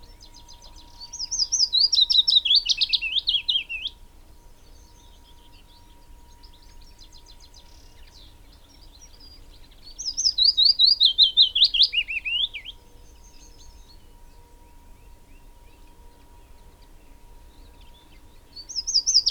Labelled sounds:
Willow Warbler (Phylloscopus trochilus)
- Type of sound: song